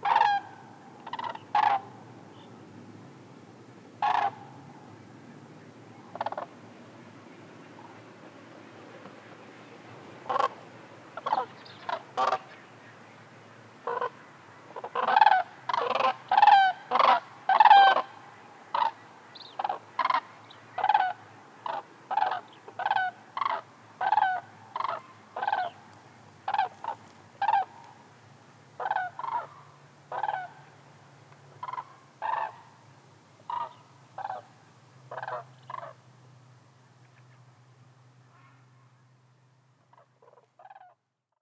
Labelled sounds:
Common Crane (Grus grus)
- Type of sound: flight call